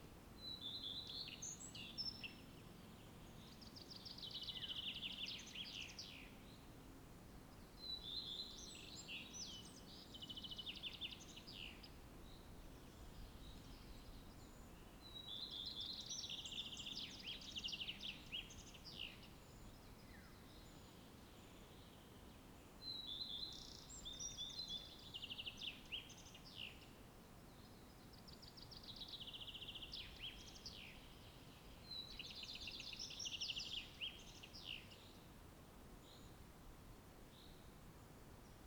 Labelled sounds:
Common Redstart (Phoenicurus phoenicurus)
- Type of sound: song